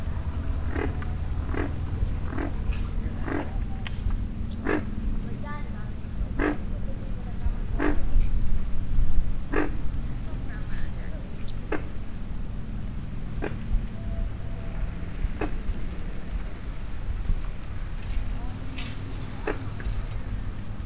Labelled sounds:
Pig Frog (Aquarana grylio)
- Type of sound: advertisement call
- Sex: male
- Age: adult
- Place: Shark Valley, Everglades National Park, Miami-Dade County, Florida, United States
- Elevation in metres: 0
- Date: 2022-01-09 15:00